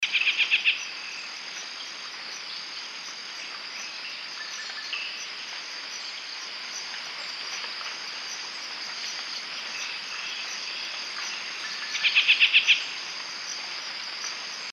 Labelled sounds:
White-rumped Triller (Lalage leucopygialis)
- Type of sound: call
- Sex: male
- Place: Tambun, West Dumoga, North Sulawesi, Indonesia
- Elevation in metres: 160
- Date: 2014-08-17 06:43